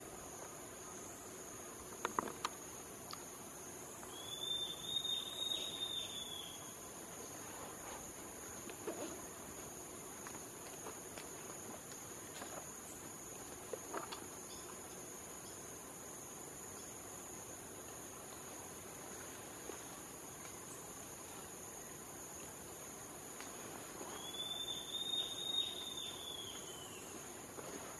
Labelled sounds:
Hairy-crested Antbird (Rhegmatorhina melanosticta)
- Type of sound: song
- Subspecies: melanosticta
- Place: Reserva Natural La Isla Escondida, Orito, Putumayo, Colombia
- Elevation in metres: 850
- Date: 2018-02-05 16:30